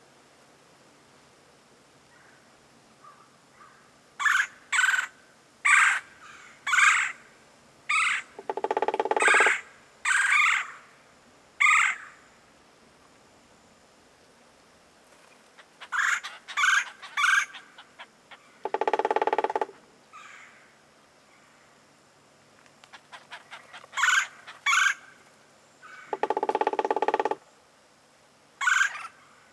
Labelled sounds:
Red-bellied Woodpecker (Melanerpes carolinus)